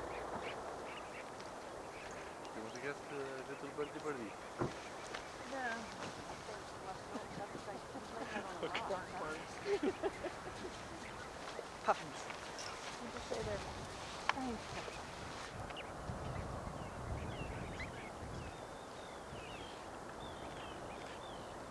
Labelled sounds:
Dunlin (Calidris alpina)